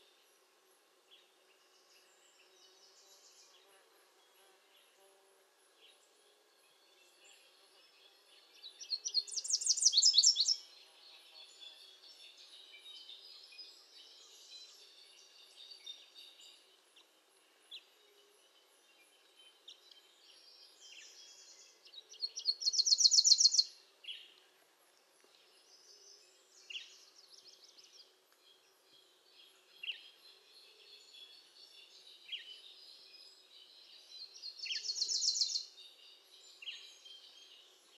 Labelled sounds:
Slate-throated Whitestart (Myioborus miniatus)
- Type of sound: song